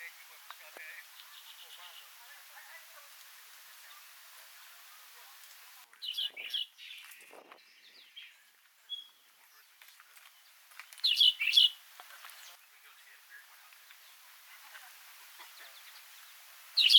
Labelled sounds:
Medium Ground Finch (Geospiza fortis)
- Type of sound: call
- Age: adult
- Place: El Progreso (near San Cristobal), San Cristobal, Galápagos Islands, Ecuador
- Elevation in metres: 550
- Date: 2023-06-23 15:00
- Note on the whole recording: Typical calls of single individual of Medium Ground Finch on San Cristobal island